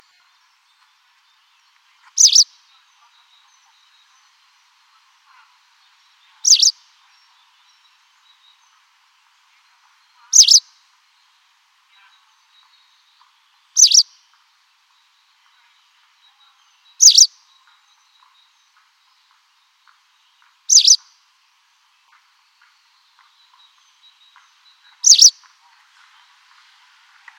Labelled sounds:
White Wagtail (Motacilla alba)
- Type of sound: call
- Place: Boerderij Meijendel eo, Meijendel, Wassenaar, ZH, Netherlands
- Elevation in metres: 0
- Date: 2020-05-22 08:01